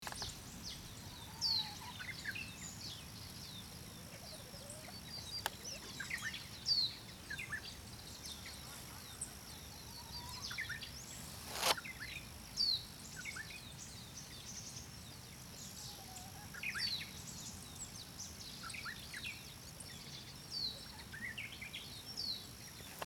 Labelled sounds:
Manchurian Bush Warbler (Horornis canturians)
- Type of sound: song
- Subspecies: canturians
- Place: Dalian, China
- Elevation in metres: 50
- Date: 2015-10-14 08:00